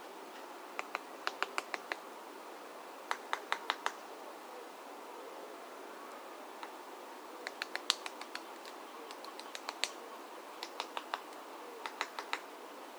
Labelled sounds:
Great Spotted Woodpecker (Dendrocopos major)
- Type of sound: drumming
- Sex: female
- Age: adult
- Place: Dourmeur, France
- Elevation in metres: 20
- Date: 2023-12-15 12:00
- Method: in the hand
- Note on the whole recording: drumming a pine cone